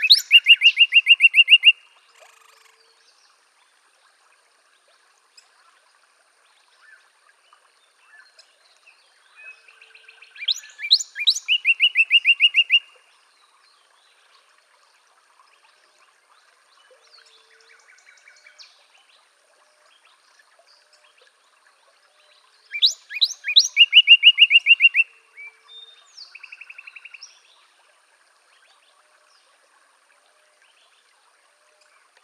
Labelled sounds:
Northern Cardinal (Cardinalis cardinalis)
- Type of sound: song